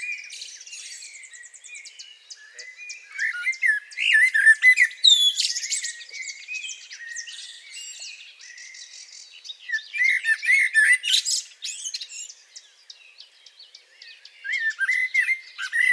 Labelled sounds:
Common Blackbird (Turdus merula)
- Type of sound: song